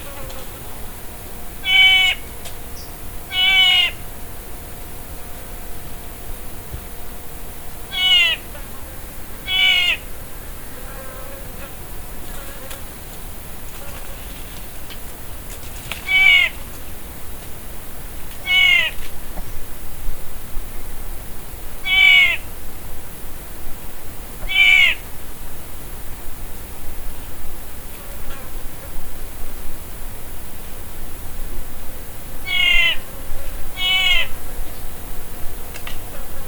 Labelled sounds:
Plush-crested Jay (Cyanocorax chrysops)
- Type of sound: call